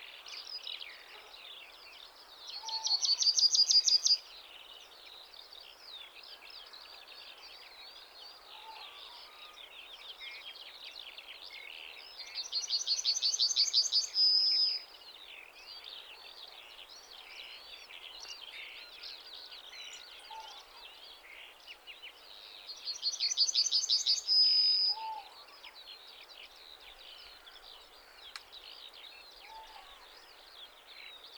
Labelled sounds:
Yellowhammer (Emberiza citrinella)
- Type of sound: song